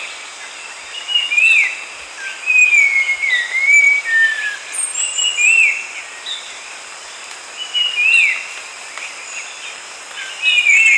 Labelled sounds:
Spot-winged Thrush (Geokichla spiloptera)
- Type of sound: song
- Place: Kalawana (near Weddagala), Ratnapura, Sabaragamuwa Province, Sri Lanka
- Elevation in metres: 320
- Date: 2007-03-04 07:00